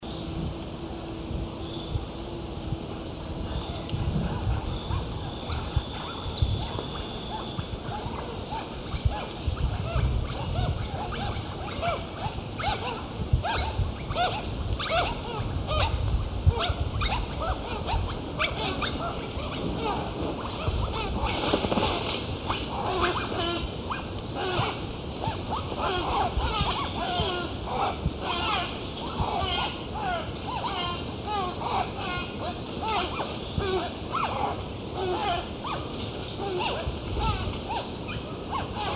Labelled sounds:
Russet-backed Oropendola (Psarocolius angustifrons)
- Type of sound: call
- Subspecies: alfredi
- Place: Morona-Santiago: w-slope Cord. de Cutucú, Ecuador
- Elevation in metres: 1360
- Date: 2002-08-24 11:15